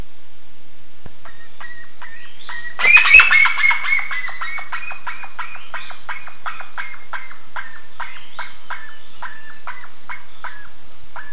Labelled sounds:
Cauca Guan (Penelope perspicax)
- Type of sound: alarm call
- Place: Parque Regional Barbas-Bremen, Filandia, Quindio. Sector Bremen-La Popa, Colombia
- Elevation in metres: 1900
- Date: 2008-02-08 06:50
- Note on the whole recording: OHM23B 2744